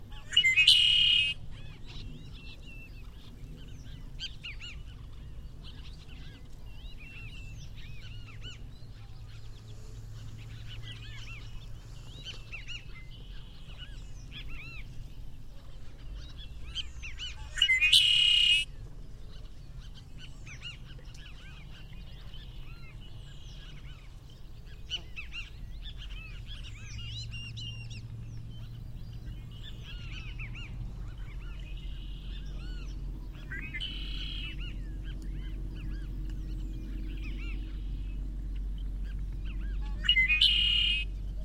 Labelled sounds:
Red-winged Blackbird (Agelaius phoeniceus)
- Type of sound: song
- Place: Mazatepec, Morelos, Mexico
- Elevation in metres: 950
- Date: 2016-07-03 12:00
- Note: WILDTRONICS MONO AMPLIFIED TASCAM DR05